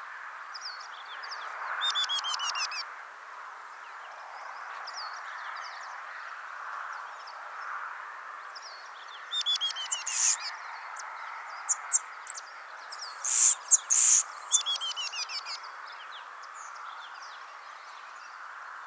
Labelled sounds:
Yellow-mantled Widowbird (Euplectes macroura)
- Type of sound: song